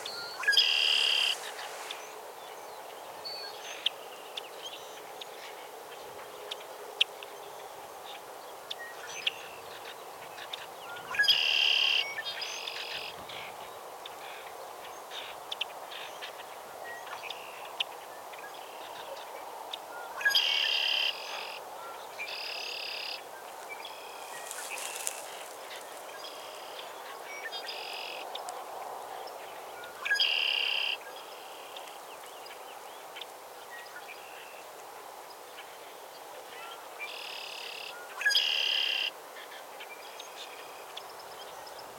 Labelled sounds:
Red-winged Blackbird (Agelaius phoeniceus)
- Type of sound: song